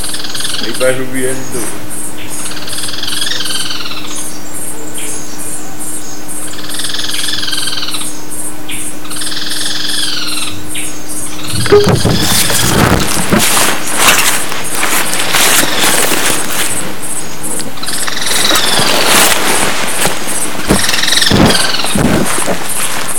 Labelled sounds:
Flammulated Treehunter (Thripadectes flammulatus)
- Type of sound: song